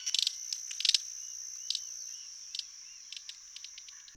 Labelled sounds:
Green Kingfisher (Chloroceryle americana)
- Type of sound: call
- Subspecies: septentrionalis
- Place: Ventanilla, Mazunte, Santa María Tonameca, Oaxaca, Mexico
- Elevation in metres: 60
- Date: 2021-01-12 08:00